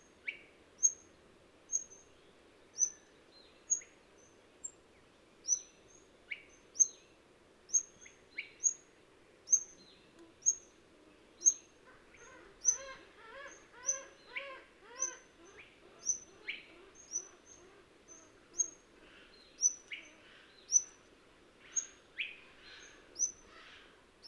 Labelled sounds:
Blue-throated Mountaingem (Lampornis clemenciae)